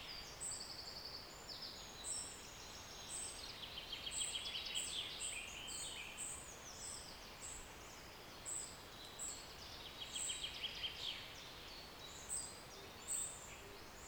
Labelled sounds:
Red-breasted Flycatcher (Ficedula parva)
- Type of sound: song